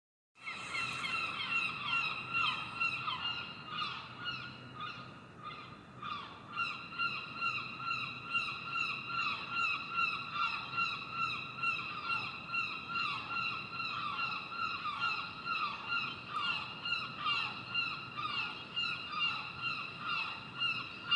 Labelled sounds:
European Herring Gull (Larus argentatus)
- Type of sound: alarm call
- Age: adult
- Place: Observatoriegatan (near Stockholm), Stockholm Municipality, Stockholms län, Sweden
- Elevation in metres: 40
- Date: 2020-08-23 05:30